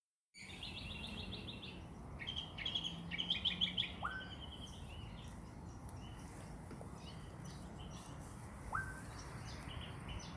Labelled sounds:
Musk Duck (Biziura lobata)
- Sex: male
- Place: Herdsman Lake, City of Stirling, Western Australia, Australia
- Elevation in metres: 10
- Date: 2020-09-05 16:00
- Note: Recording not modified. Brown Honeyeaters calling in background. Bird not seen - call recorded matches a male's typical call. Relatively sunny, some cloud cover